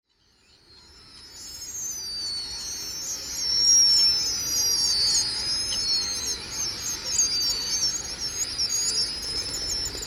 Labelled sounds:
Black Guillemot (Cepphus grylle)
- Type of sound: call, song
- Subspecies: grylle
- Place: Hirsholmene, Frederikshavn, Denmark
- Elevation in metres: 0
- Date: 2020-04-18 11:30
- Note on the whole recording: The birds are displaying in pairs and groups. Denmark's largest colony in the stones of the harbour of the main island